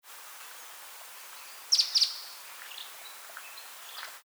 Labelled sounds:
Spotted Greenbul (Ixonotus guttatus)
- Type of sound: call
- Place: Budongo Forest, Uganda
- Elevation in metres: 1100
- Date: 2015-03-13 11:28